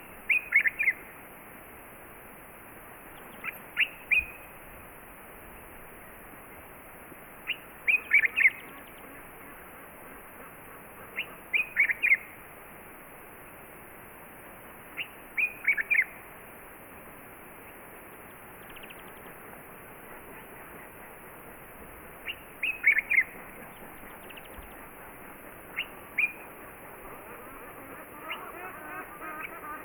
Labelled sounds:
Dark-capped Bulbul (Pycnonotus tricolor)